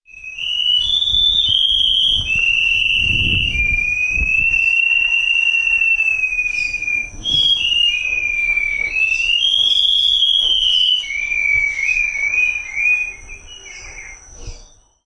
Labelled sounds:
Black Shama (Copsychus cebuensis)
- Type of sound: song
- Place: Tabunan, Cebu, Philippines
- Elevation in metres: 500
- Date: 2014-03-02 07:30